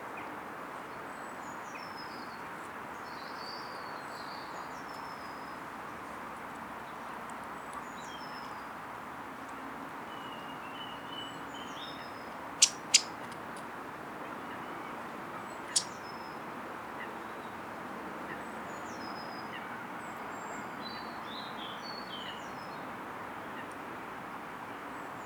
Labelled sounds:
Cetti's Warbler (Cettia cetti)
- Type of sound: call